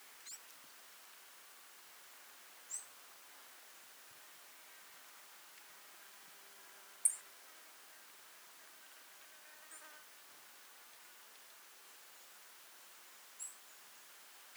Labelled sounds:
Lacrimose Mountain Tanager (Anisognathus lacrymosus)